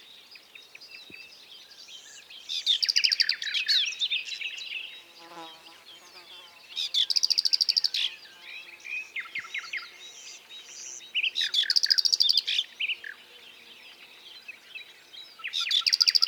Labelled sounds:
Common Whitethroat (Curruca communis)